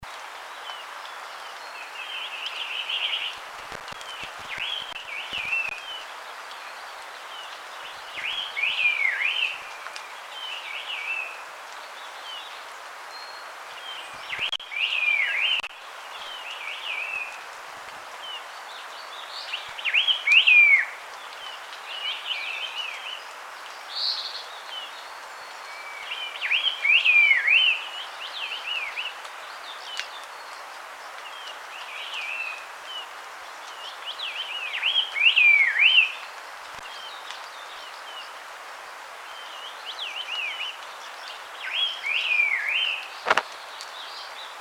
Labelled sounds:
Black-faced Laughingthrush (Trochalopteron affine)
- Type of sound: alarm call, song
- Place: Gaoligongshan National Nature Reserve, China
- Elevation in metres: 1800
- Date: 2002-06-26 15:58
- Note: A loose small flock through the understory